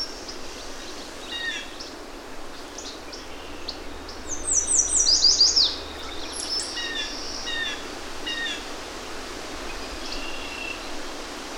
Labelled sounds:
Blue Jay (Cyanocitta cristata)
- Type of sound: call